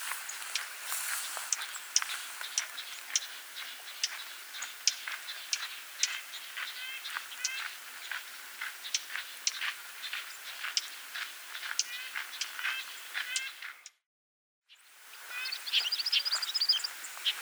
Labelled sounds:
Dark-eyed Junco (Junco hyemalis)